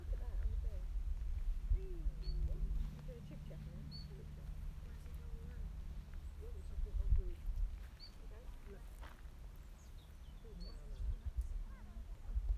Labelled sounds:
Common Chiffchaff (Phylloscopus collybita)
- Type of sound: call
- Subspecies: tristis
- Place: Great Yarmouth District (near Winterton-on-Sea), Norfolk, England, United Kingdom
- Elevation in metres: 10
- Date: 2018-10-24 13:30